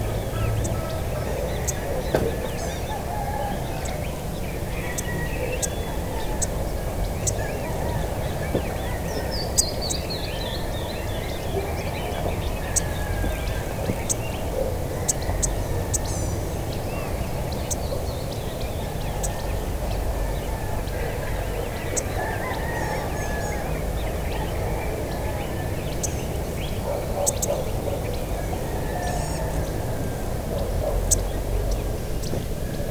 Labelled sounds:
Dusky Hummingbird (Phaeoptila sordida)
- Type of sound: call
- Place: Tres de Mayo, Emiliano Zapata, Morelos, Mexico
- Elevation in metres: 1500
- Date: 2021-01-24 07:00
- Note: mic parabólico MA1Len 13" en Tascam dr 40X